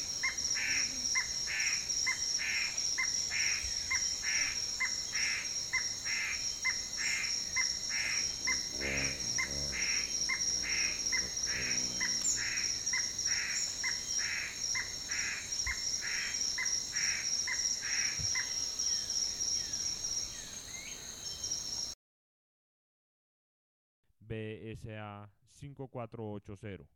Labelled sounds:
Grey Antbird (Cercomacra cinerascens)